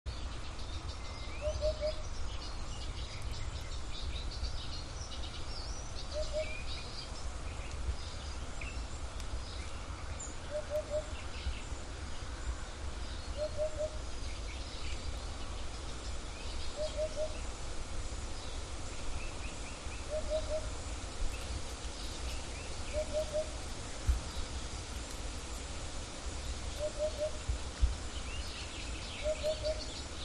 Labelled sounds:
Eurasian Hoopoe (Upupa epops)
- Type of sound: song
- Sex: male
- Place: corredor verde del guadiamar, sevilla, andalucía, Spain
- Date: 2014-06-02
- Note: A river with aquatic vegetation and a variated forest near it. Un río con remansos lleno de vegetación palustre y con bosque galería y bosque mediterráneo variado a su alrededor